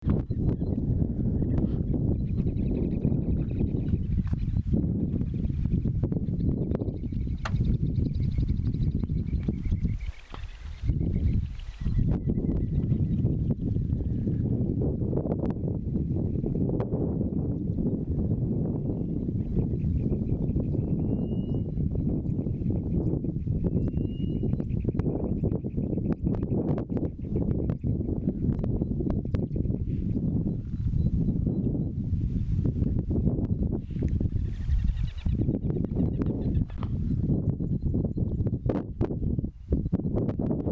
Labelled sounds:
Spike-heeled Lark (Chersomanes albofasciata)
- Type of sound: call
- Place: Leeuwrand, Jagersfontein rd, Bloemfontein, Free State, South Africa
- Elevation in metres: 1400
- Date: 2021-10-02 07:30